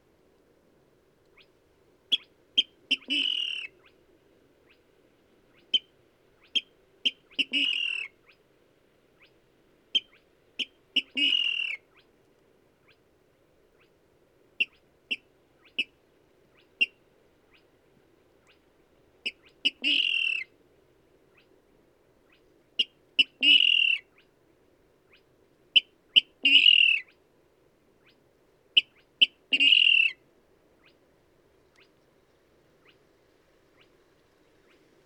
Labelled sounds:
Water Rail (Rallus aquaticus)
- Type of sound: song